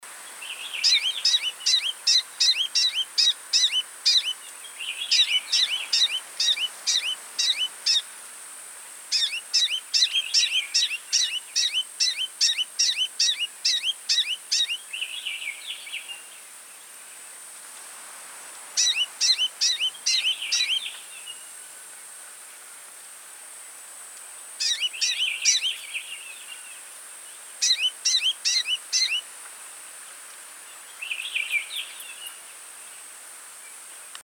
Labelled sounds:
Collared Sunbird (Hedydipna collaris)
- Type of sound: call
- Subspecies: elachior
- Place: Malindi, Kilifi County, Kenya
- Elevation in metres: 10
- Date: 2018-12-06 13:14